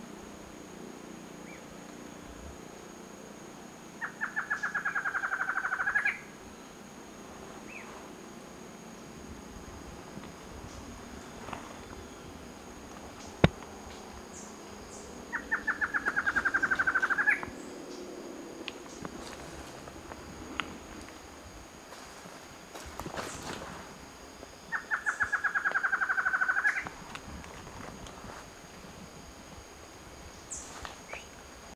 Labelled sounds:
Acre Antshrike (Thamnophilus divisorius)
- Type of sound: song